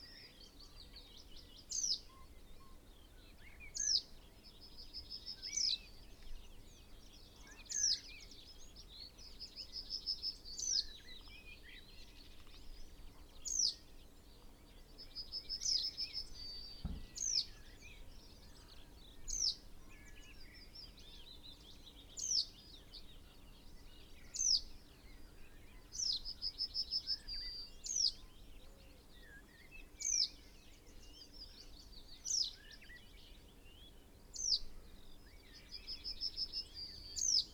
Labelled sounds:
Western Yellow Wagtail (Motacilla flava)